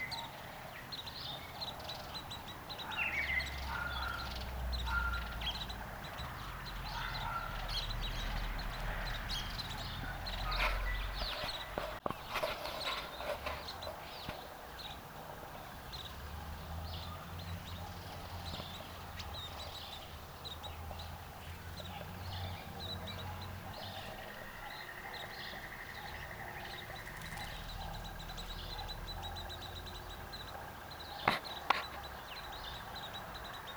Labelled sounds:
Orange River White-eye (Zosterops pallidus)